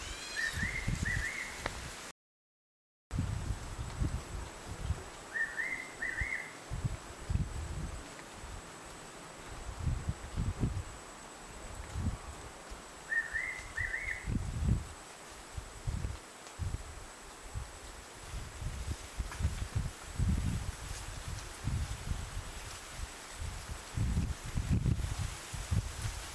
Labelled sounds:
Fairy Pitta (Pitta nympha)
- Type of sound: song